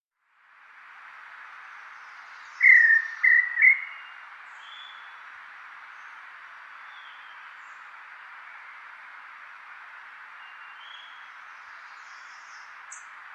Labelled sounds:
Brown Tinamou (Crypturellus obsoletus)
- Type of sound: call
- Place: Pozuzo area, Pasco, Peru
- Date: 2008-08-04 09:30
- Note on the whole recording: ID certainty 100%. (Archiv. tape 537 side A track 53 seq. A)